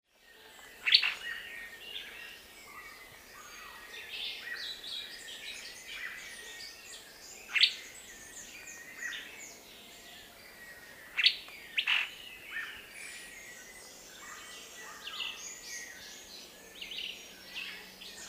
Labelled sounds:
Olivaceous Elaenia (Elaenia mesoleuca)
- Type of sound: song
- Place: São José dos Pinhais, São José dos Pinhais, Paraná, Brazil
- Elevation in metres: 950
- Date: 2014-12-11 07:30